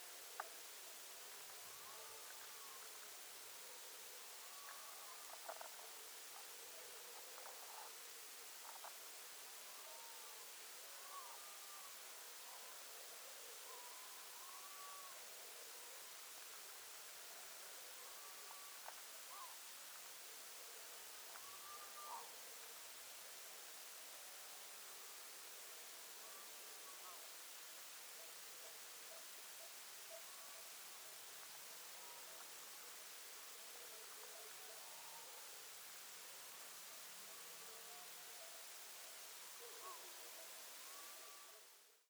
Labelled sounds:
Eurasian Bittern (Botaurus stellaris)
- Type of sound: nocturnal flight call